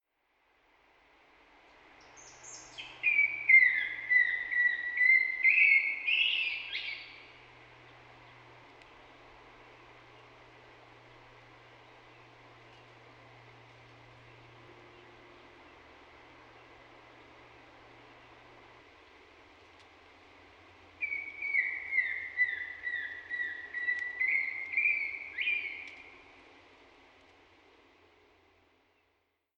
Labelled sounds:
Eurasian Pygmy Owl (Glaucidium passerinum)
- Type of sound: song, autumn song
- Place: Överboda, Umeå Municipality, Västerbottens län, Sweden
- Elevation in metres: 110
- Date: 2022-10-14 06:30